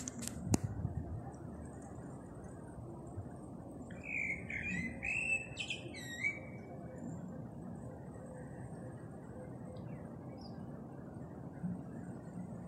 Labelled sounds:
Common Blackbird (Turdus merula)
- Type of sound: song
- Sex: male
- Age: adult
- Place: Campo de Gibraltar (near Algeciras), Cádiz, Andalucía, Spain
- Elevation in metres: 30
- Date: 2020-04-10 19:00
- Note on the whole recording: Macho adulto cantando posado en un pino de los jardines de la urbanización